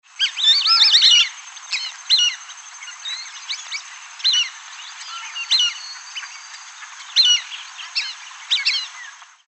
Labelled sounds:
Black-bellied Whistling Duck (Dendrocygna autumnalis)
- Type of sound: call
- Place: Estancia La Golondrina, Hayes, Paraguay
- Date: 2001-11-23 11:00